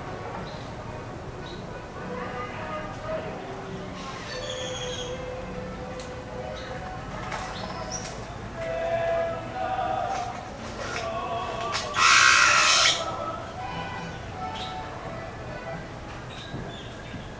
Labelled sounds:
Great-tailed Grackle (Quiscalus mexicanus)